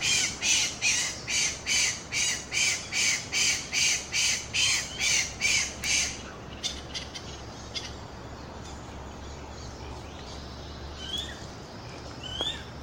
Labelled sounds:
Yellow-headed Caracara (Milvago chimachima)